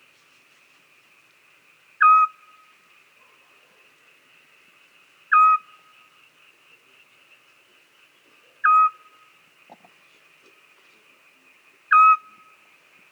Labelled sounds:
Eurasian Scops Owl (Otus scops)
- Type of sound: song
- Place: Rogliano, Haute-Corse, Corse, France
- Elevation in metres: 0
- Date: 2019-04-05 21:00